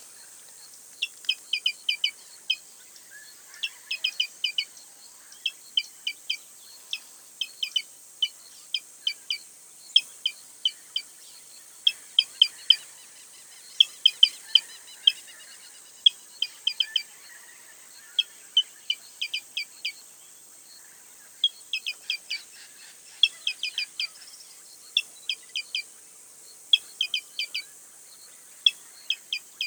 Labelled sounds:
Grey-breasted Crake (Laterallus exilis)
- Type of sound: alarm call
- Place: Paso Blanco, Panama
- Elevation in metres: 10
- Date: 2014-06-07 07:30
- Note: We heard the bird as we drove the roads of the rice field. We playback and the bird came to the open. It changed the pitch of its orginall call